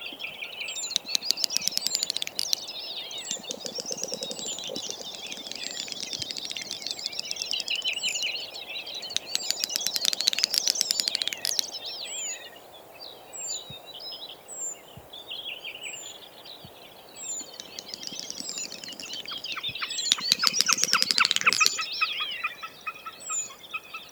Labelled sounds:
Great Snipe (Gallinago media)
- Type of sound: lekking display male